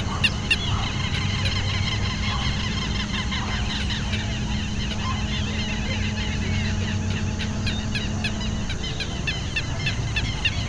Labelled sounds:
Southern Lapwing (Vanellus chilensis)